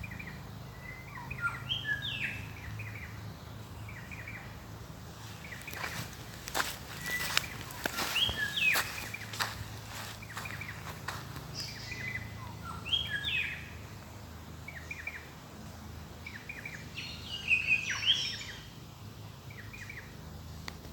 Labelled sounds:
Grey Shrikethrush (Colluricincla harmonica)
- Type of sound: song